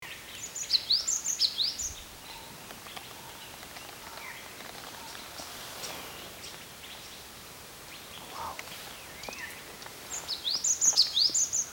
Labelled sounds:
Cinereous Tit (Parus cinereus)
- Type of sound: call, song
- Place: Tansa, Thane, Maharashtra, India
- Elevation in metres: 120
- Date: 2015-01-08 09:18